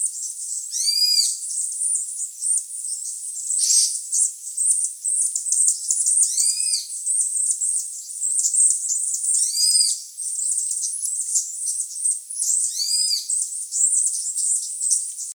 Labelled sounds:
Bicolored Flowerpecker (Dicaeum bicolor)
- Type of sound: call